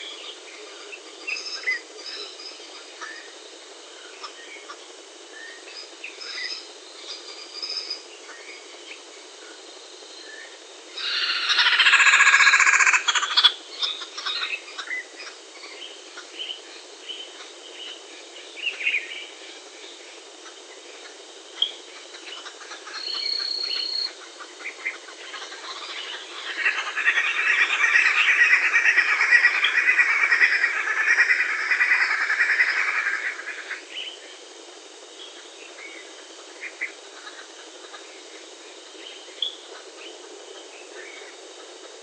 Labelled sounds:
Green Wood Hoopoe (Phoeniculus purpureus)
- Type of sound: call
- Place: Shongweni Dam near Hillcrest (Durban), South Africa
- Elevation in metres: 320
- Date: 2014-04-18 09:00